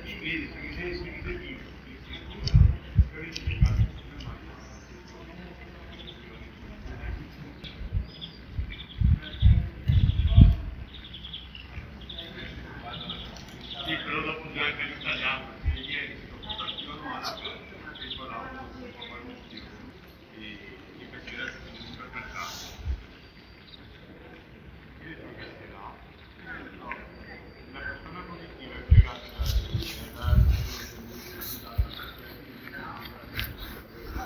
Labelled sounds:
European Greenfinch (Chloris chloris)